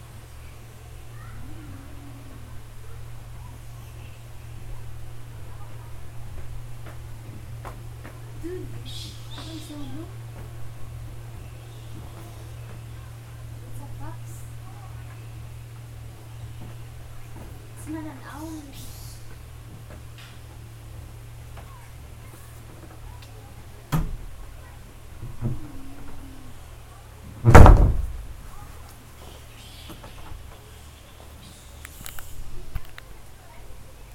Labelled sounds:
Pied Imperial Pigeon (Ducula bicolor)
- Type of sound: call